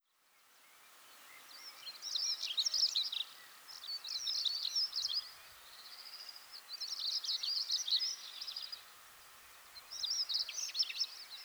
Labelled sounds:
European Stonechat (Saxicola rubicola)
- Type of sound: song
- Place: La Ramajería (near Valderrodrigo), Salamanca, Castilla y León, Spain
- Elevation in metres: 750
- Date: 2023-03-14 07:30